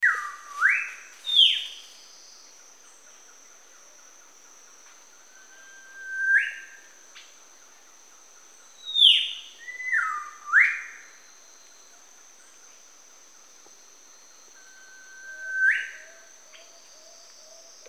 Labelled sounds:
Biak Whistler (Pachycephala melanorhyncha)
- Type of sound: song
- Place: Biak, Indonesia
- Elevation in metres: 70
- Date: 2019-08-22 10:24
- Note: Actually = Biak Whistler, Pachycephala melanorhyncha